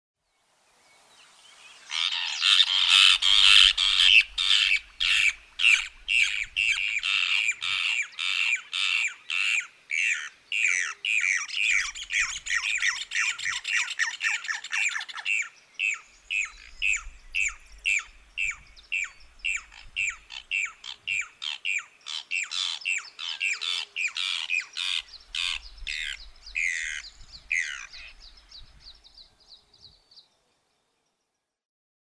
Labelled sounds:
Brown Cacholote (Pseudoseisura lophotes)
- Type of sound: duet, song
- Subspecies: argentina
- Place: Estancia El Potrero, Gualeguaychu, Entre Rios, Argentina
- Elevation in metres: 50